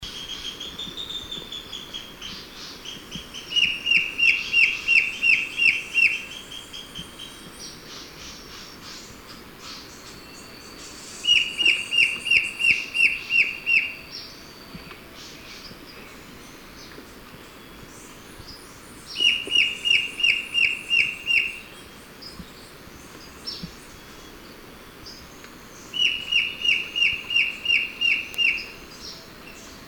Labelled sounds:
Zeledon's Antbird (Percnostola zeledoni)
- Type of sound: song
- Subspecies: berlepschi
- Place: El Oro: Reserva Buenaventura 9 km WNW Piñas, Ecuador
- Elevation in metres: 900
- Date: 1991-04-14